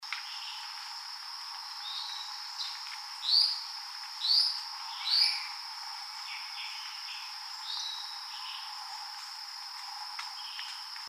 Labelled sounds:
Yellow-olive Flatbill (Tolmomyias sulphurescens)
- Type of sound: song
- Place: São José dos Campos, São Paulo, Brazil
- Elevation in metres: 600
- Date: 2013-01-24 10:00